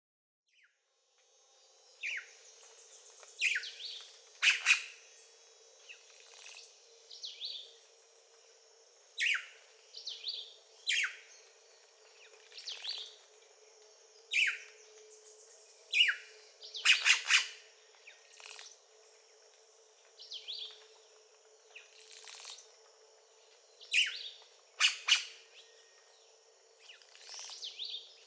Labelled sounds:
Red-rumped Cacique (Cacicus haemorrhous)
- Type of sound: call
- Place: Piste solitaire - Montsinéry - French Guiana, French Guiana
- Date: 2010-09-20 07:42